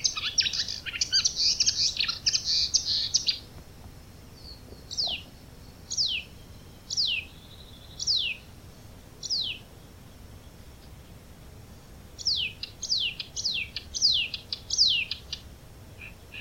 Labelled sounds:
Marsh Warbler (Acrocephalus palustris)
- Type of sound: song